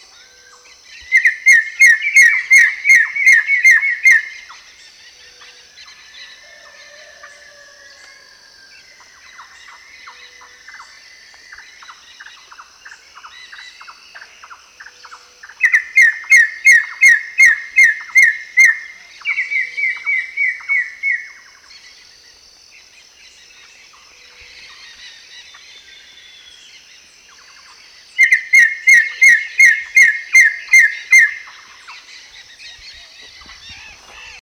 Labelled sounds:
Goeldi's Antbird (Percnostola goeldii)
- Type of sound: song